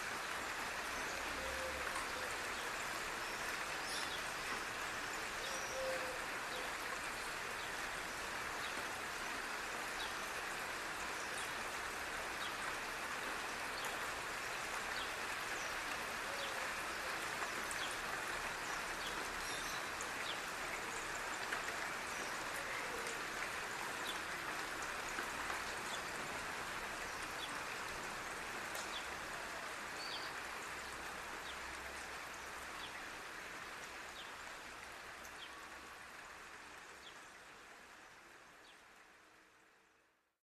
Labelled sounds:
Pallid Swift (Apus pallidus)
- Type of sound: flight call